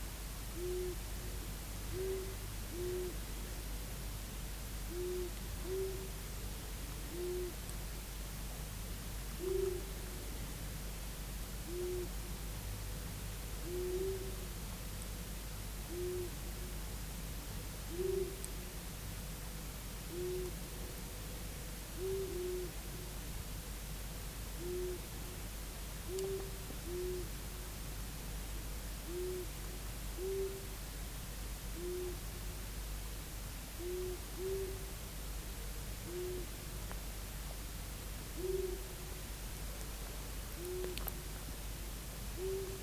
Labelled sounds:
Long-eared Owl (Asio otus)
- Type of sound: song